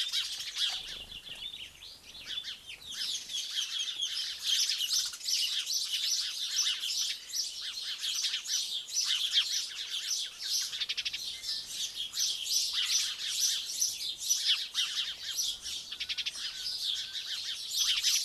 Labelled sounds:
House Sparrow (Passer domesticus)